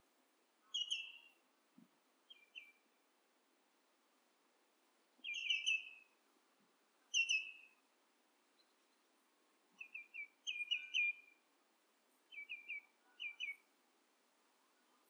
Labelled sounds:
Common Greenshank (Tringa nebularia)
- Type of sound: call, flight call
- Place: Potsdam-Mittelmark (near Kloster Lehnin), Brandenburg, Germany
- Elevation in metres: 30
- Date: 2023-08-13 10:07